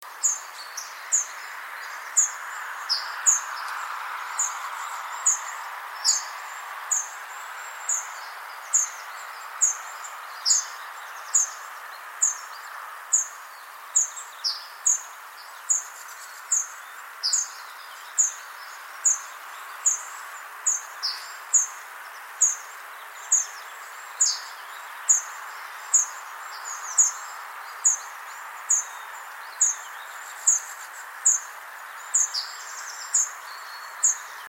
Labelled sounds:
Yellowhammer (Emberiza citrinella)
- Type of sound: begging call, call
- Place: Jerikonmäki, Kirkkonummi, Uusimaa, Finland
- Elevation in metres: 20
- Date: 2015-06-23 05:49